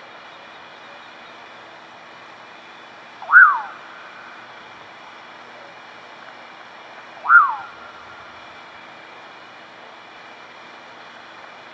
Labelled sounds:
Pauraque (Nyctidromus albicollis)
- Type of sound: song